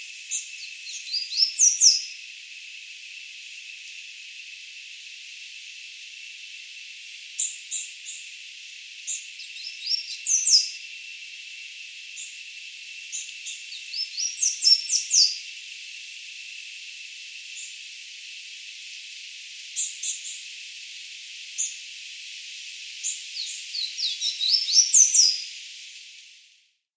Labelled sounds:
Golden-crowned Warbler (Basileuterus culicivorus)
- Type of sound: call, song
- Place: Serra dos Órgãos National Park - RJ, Brazil
- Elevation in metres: 1400
- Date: 2015-09-15 14:00